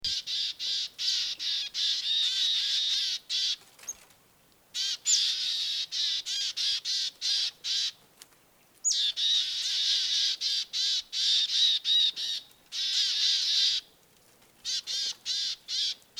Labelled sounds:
Mountain Chickadee (Poecile gambeli)
- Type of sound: call
- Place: Banning Creek, United States
- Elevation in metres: 1800
- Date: 2013-11-30 17:00
- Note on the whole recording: Three individuals calling at dusk from Ponderosa forest